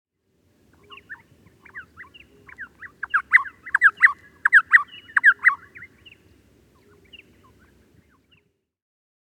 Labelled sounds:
Yellow-throated Honeyeater (Nesoptilotis flavicollis)
- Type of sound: song
- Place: Lune River, Huon Valley Council, Tasmania, Australia
- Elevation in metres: 50
- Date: 2020-11-17 07:30